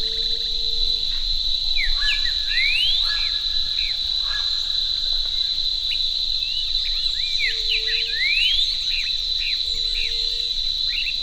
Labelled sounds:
Cinnamon-bellied Saltator (Saltator grandis)
- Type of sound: song
- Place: Cristo Rey, Cayo District, Belize
- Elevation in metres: 190
- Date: 2023-04-25 05:40